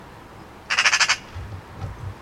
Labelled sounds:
Eurasian Magpie (Pica pica)
- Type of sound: call
- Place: Great Britain (near Hemel Hempstead), Hertfordshire, England, United Kingdom
- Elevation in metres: 100
- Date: 2020-07-30 06:00
- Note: Recorded on a Tascam DR-05X in my garden